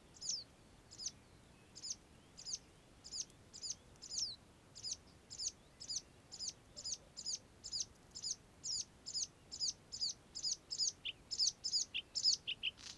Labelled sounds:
Bluethroat (Luscinia svecica)
- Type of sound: song